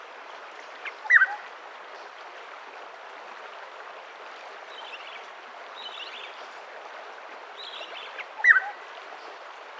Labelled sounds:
Black-headed Oriole (Oriolus larvatus)
- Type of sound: song
- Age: adult
- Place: Mpala Research Centre Campsite, Laikipia County, Kenya
- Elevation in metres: 1700
- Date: 2022-08-26 06:30